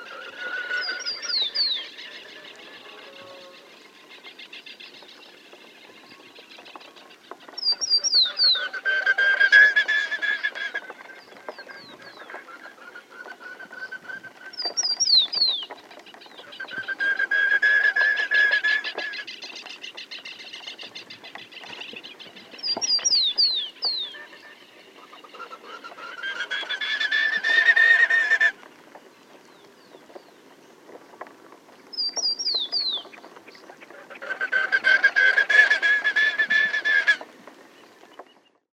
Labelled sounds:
Magellanic Snipe (Gallinago magellanica)
- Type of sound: winnowing